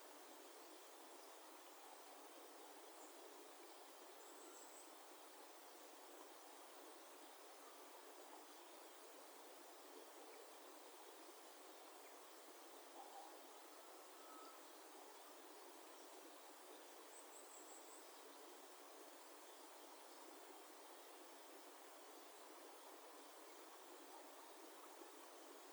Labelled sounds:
Goldcrest (Regulus regulus)